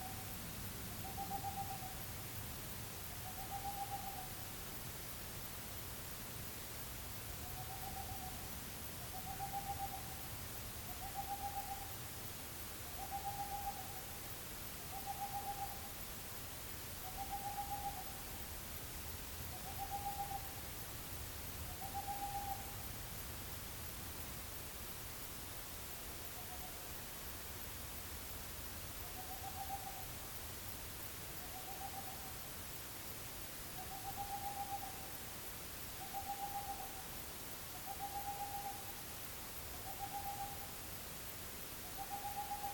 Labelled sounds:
Boreal Owl (Aegolius funereus)